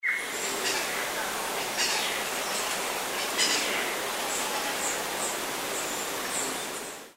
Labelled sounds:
Squirrel Cuckoo (Piaya cayana)
- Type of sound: song
- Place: PRN Barbas -Bremen // Sendero Yarumal, Colombia
- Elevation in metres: 1700
- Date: 2019-02-28 12:30